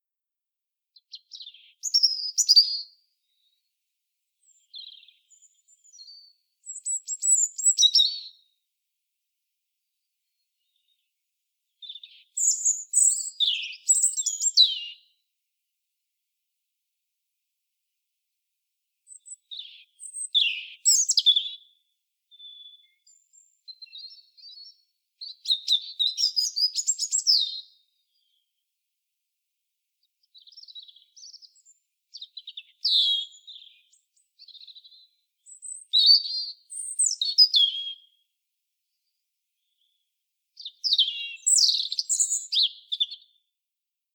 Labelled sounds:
European Robin (Erithacus rubecula)
- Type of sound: song
- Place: Essen-Werden, Ruhrgebiet, Nordrhein-Westfalen, Germany
- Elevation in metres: 90
- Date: 2017-03-11 04:49